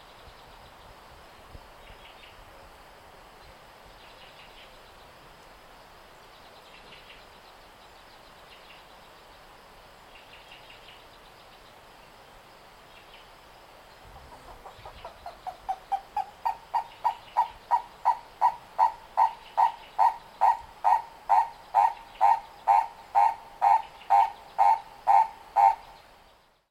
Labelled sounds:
Purple-crested Turaco (Gallirex porphyreolophus)
- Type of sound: call